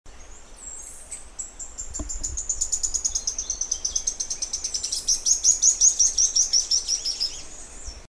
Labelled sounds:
Pallid Spinetail (Cranioleuca pallida)
- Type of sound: Song
- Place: São josé dos Campos/SP, Brazil
- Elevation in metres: 700
- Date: 2010-03-15 09:30